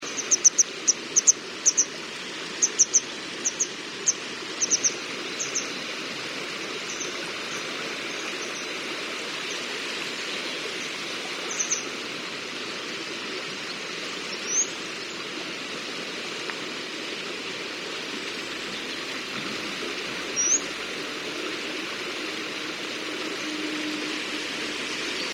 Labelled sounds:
Grey Wagtail (Motacilla cinerea)
- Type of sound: alarm call, call
- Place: El Baix Llobregat (near Abrera), Barcelona, Catalunya, Spain
- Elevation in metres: 90
- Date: 2017-03-05 12:14